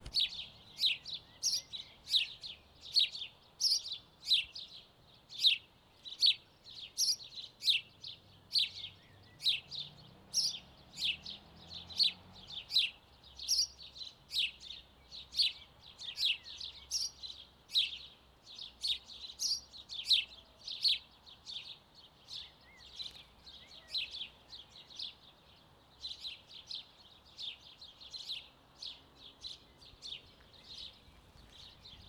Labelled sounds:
House Sparrow (Passer domesticus)
- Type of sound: call
- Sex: male
- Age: adult
- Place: Leszno, Leszno, wielkopolskie, Poland
- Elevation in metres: 100
- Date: 2020-05-17 19:45
- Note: Recording modifications: No modifications. ZOOM H1n. Habitat: Backyard, near meadow